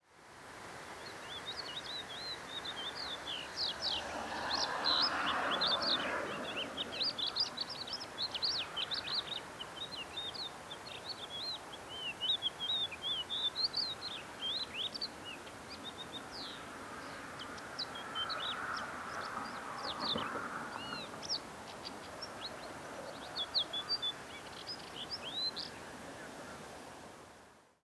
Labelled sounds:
Thekla's Lark (Galerida theklae)
- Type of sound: song
- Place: Castro Marim, Castro Marim, Faro, Portugal
- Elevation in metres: 30
- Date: 2021-03-04 06:08